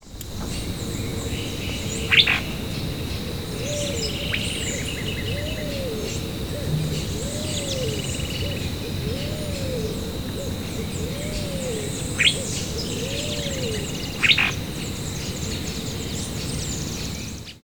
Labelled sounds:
Olivaceous Elaenia (Elaenia mesoleuca)
- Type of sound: song
- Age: adult
- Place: Floresta Estadual Edmundo Navarro de Andrade (FEENA), Rio Claro, São Paulo, Brazil
- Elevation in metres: 650
- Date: 2019-10-01 07:45